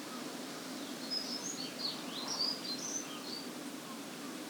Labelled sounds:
Dunnock (Prunella modularis)
- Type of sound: nocturnal flight call, song
- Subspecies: occidentalis
- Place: Knott End-on-Sea, Fylde, Lancashire, England, United Kingdom
- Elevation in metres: 0
- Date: 2020-05-05 23:52